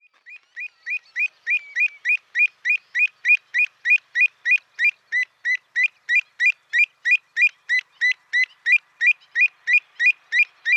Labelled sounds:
Pied Avocet (Recurvirostra avosetta)
- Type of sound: call
- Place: Arrondissement des Sables-d'Olonne (near La Barre-de-Monts), Vendée, Pays de la Loire, Lim02, Le Marais Neuf, France
- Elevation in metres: 0
- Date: 2021-05-07 09:17